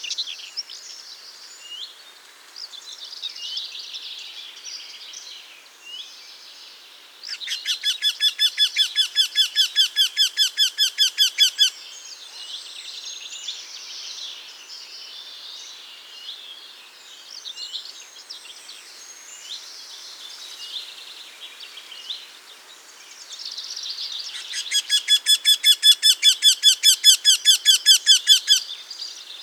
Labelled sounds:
Eurasian Wryneck (Jynx torquilla)
- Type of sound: song